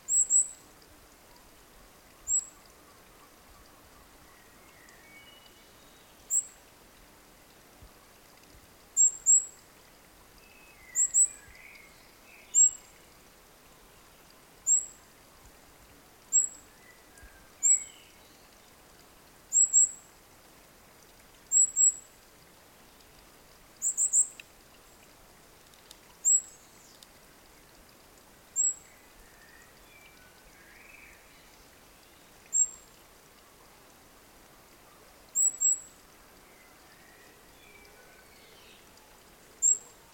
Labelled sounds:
Goldcrest (Regulus regulus)
- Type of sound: call